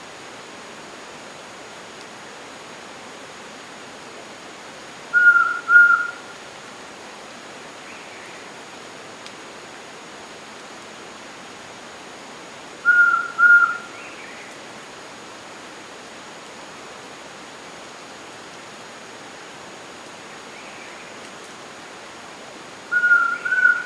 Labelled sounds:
East Brazilian Pygmy Owl (Glaucidium minutissimum)
- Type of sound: song